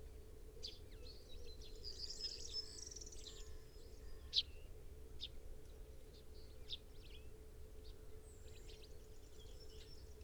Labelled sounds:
Eurasian Tree Sparrow (Passer montanus)